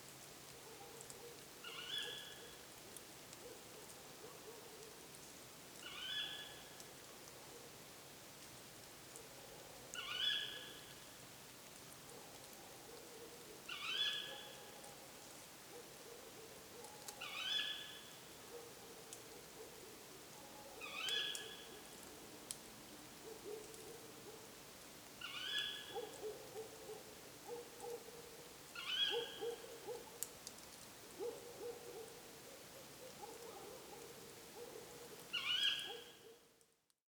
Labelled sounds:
Tawny Owl (Strix aluco)
- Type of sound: call